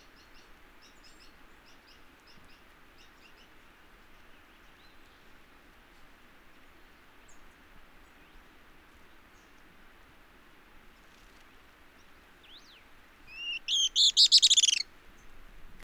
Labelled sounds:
Rusty-fronted Canastero (Asthenes ottonis)
- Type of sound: song